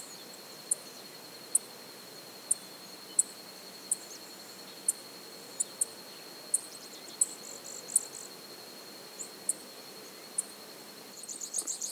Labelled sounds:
Grassland Yellow Finch (Sicalis luteola)